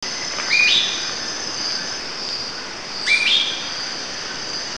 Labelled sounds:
Blue-backed Manakin (Chiroxiphia pareola)
- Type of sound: song
- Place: Chullajchaqui logging camp - near Tahuamanu (Madre de Dios), Peru
- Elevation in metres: 375
- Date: 2008-07-17 06:00